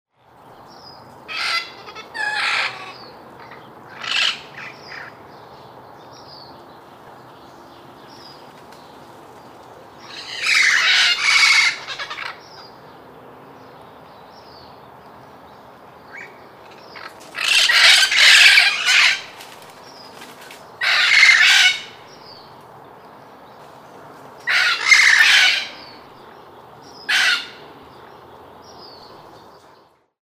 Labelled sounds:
Red-crowned Amazon (Amazona viridigenalis)
- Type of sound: call
- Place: Eagle Rock neighborhood, Los Angeles, Los Angeles County, California, United States
- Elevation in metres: 180
- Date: 2015-05-02 06:59
- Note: I saw Red-crowned Parrots (Amazons) around the neighborhood, though I didn't get much of a look at the calling birds here